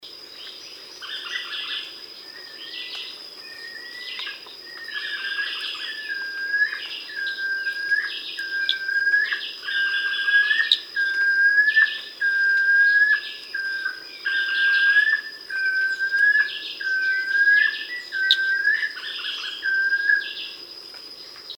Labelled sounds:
Uniform Crake (Amaurolimnas concolor)
- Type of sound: song
- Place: Ubatuba, SP. Folha Seca, Brazil
- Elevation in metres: 10
- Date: 2006-11-18 05:21
- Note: Low-lying wet area in humid forest